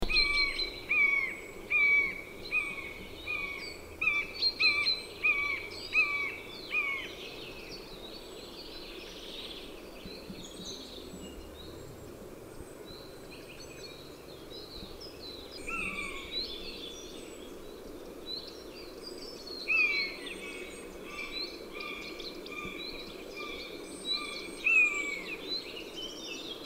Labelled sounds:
Common Buzzard (Buteo buteo)
- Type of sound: call
- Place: Sila National Park, Province of Cosenza, Calabria, Italy
- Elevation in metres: 1400
- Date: 2013-06-30 10:30